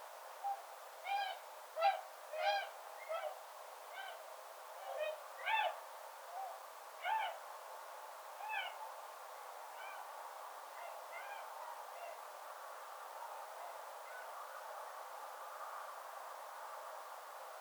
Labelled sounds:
Tundra Swan (Cygnus columbianus)